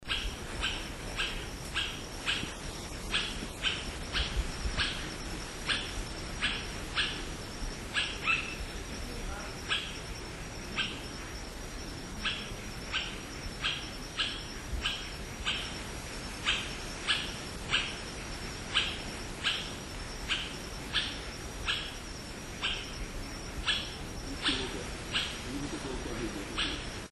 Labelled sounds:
Pernambuco Foliage-gleaner (Automolus lammi)
- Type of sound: call
- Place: Fazenda Bananeiras, Estação Ecológica de Murici, State of Alagoas, Brazil
- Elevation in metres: 550
- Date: 2010-10-11 06:30